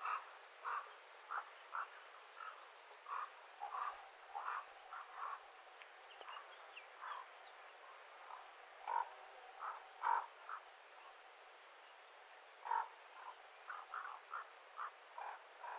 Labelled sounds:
Yellowhammer (Emberiza citrinella)
- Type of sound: song